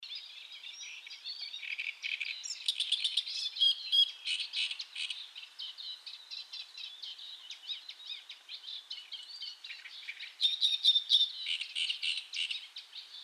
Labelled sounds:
Great Reed Warbler (Acrocephalus arundinaceus)
- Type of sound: song
- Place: Kristalbad, Netherlands
- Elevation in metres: 20
- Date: 2013-05-29 09:30
- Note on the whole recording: Rare bird for this area. Singing in pouring rain